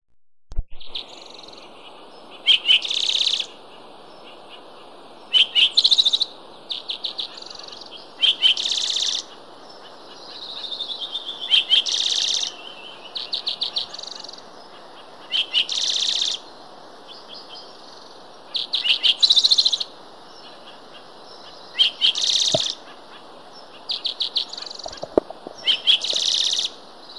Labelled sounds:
Spotted Towhee (Pipilo maculatus)
- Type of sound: song
- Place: Pinnacles Trail, Big Bend National Park, Brewster Co., Texas, United States
- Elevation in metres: 2200
- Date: 2002-05-07 10:30